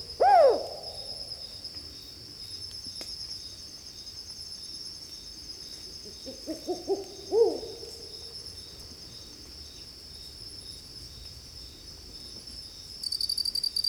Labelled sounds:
Black-banded Owl (Strix huhula)
- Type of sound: song